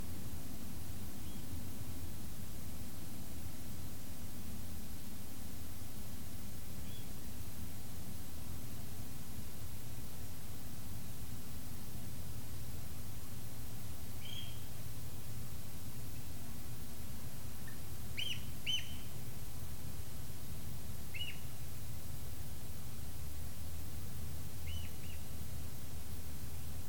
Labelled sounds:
Eurasian Oystercatcher (Haematopus ostralegus)
- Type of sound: flight call
- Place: Amersfoort, Graaf Janlaan, Utrecht, Netherlands
- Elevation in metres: 10
- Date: 2019-03-19 03:13
- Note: I was not sure about it; call differs from other calls I have heard